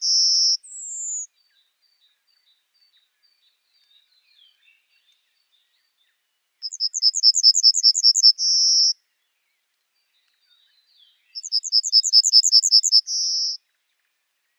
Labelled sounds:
Yellowhammer (Emberiza citrinella)
- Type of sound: song